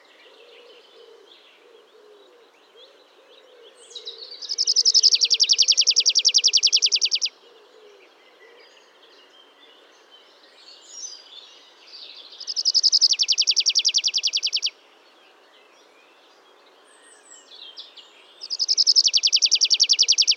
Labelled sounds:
Tree Pipit (Anthus trivialis)
- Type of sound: song
- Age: adult
- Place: Barchem, Lochem, Gelderland, Netherlands
- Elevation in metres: 20
- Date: 2020-05-01 07:30